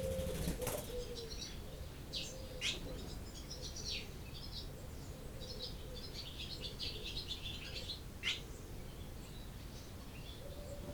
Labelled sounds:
Barn Swallow (Hirundo rustica)
- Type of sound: call